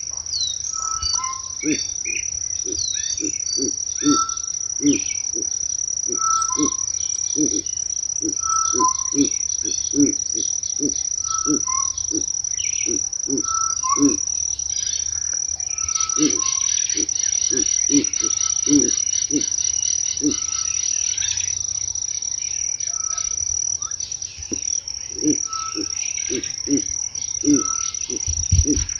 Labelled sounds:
Verreaux's Eagle-Owl (Bubo lacteus)